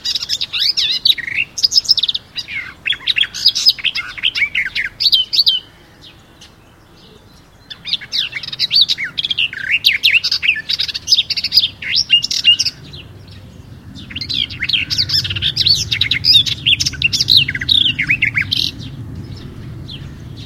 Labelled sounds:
Garden Warbler (Sylvia borin)
- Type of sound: song